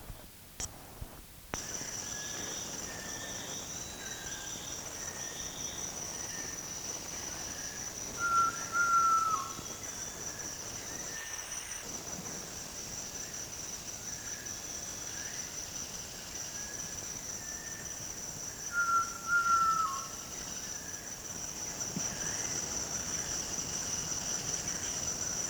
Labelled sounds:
Ochre-striped Antpitta (Grallaria dignissima)
- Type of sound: song